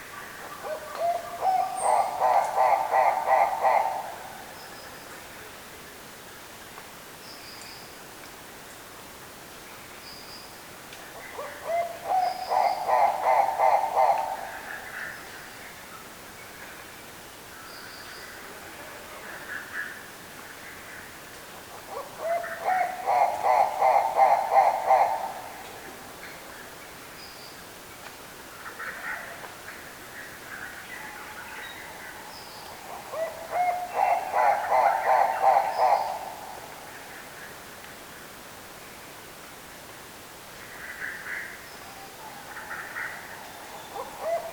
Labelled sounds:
Livingstone's Turaco (Tauraco livingstonii)
- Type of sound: song
- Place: Suni camp, Chita Forest, southern Udzungwa Scarp, Tanzania
- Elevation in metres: 1502
- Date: 2019-07-14 07:45